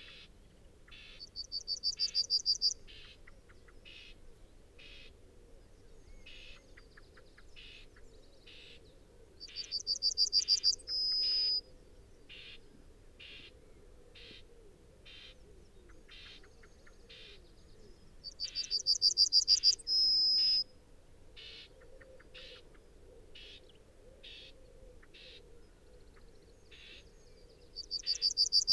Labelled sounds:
Yellowhammer (Emberiza citrinella)
- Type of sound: song